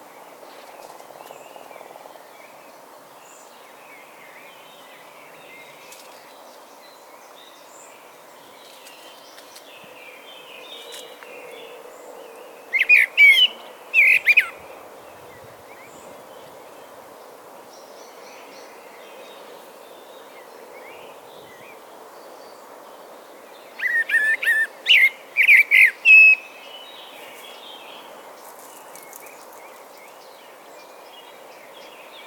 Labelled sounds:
Common Blackbird (Turdus merula)
- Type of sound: song